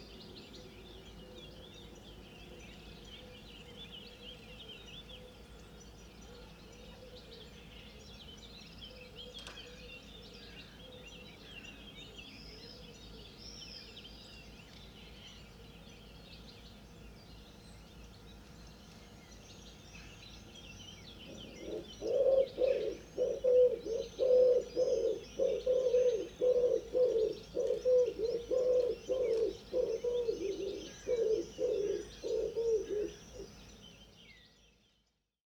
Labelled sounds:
Common Wood Pigeon (Columba palumbus)
- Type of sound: song